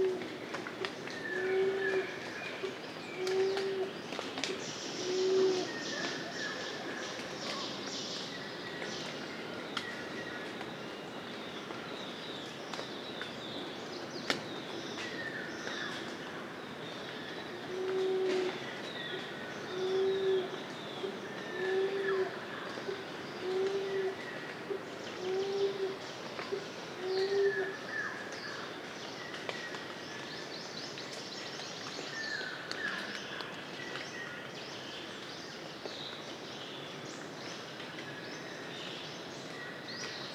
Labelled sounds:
Common Emerald Dove (Chalcophaps indica)
- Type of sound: song